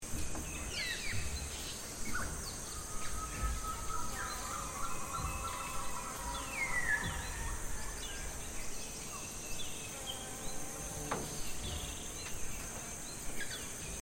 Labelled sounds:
Red-billed Dwarf Hornbill (Lophoceros camurus)
- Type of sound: flight call, song
- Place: Lobeke National park, Petite Savana, platform, Cameroon
- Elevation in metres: 420
- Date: 2019-03-14 08:30
- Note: Same male as XC489838, two minutes later